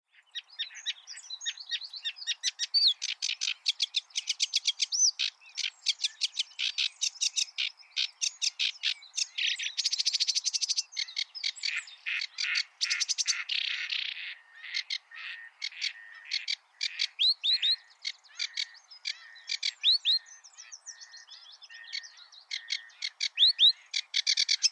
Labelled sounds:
Sedge Warbler (Acrocephalus schoenobaenus)
- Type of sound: song
- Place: Buytenpark west, Zoetermeer, ZH, Netherlands
- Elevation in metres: -5
- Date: 2014-04-04 07:30